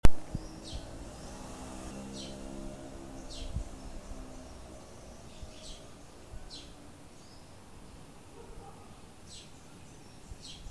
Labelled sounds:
Eurasian Tree Sparrow (Passer montanus)
- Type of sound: alarm call, call
- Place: SS 22, Petaling Jaya, Selangor, Malaysia
- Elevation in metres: 40
- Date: 2013-04-28 06:54
- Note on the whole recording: This bird was just outside my bedroom window. Loud enough to wake me up. First recorded it while still in bed. Then managed to get up to place the microphone as close to the window as possible. There you will hear the bird seem to get louder. Could not see the bird at first, thought it was a juvenile calling for its mother. But through two thirds of the recording, the sound suddenly moved underneath me and to my left. There I saw the bird (you will hear me squeak a bit of exclamation). It was quite a large dark coloured adult. It flew off a few moments later. The computerised recording device took some time to stop. The recording is in joint stereo, providing a stereo like effect, but in fact it is mono. Bitrate 96kbps, direct MP3 format. No edits or enhancements took place